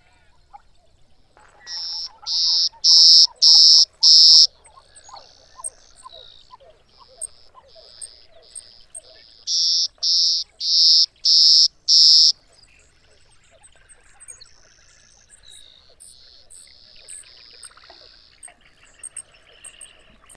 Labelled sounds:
Clay-colored Sparrow (Spizella pallida)